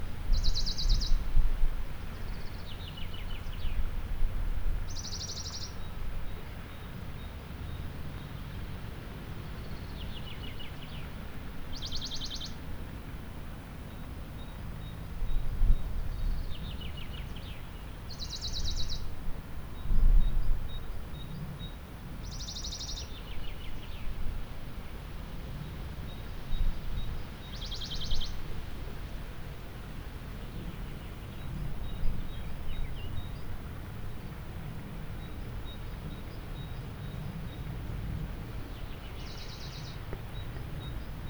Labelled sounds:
Western Bonelli's Warbler (Phylloscopus bonelli)
- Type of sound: song
- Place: Dro, Provincia di Trento, Trentino-Alto Adige, Italy
- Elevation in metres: 200
- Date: 2017-05-21 10:10